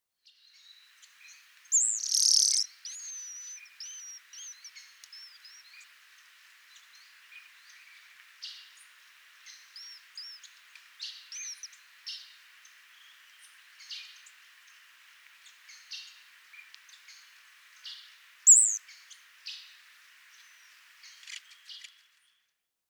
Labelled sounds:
Variegated Flycatcher (Empidonomus varius)
- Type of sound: song
- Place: Calilegua NP, Jujuy, Argentina
- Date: 2013-10-21 09:00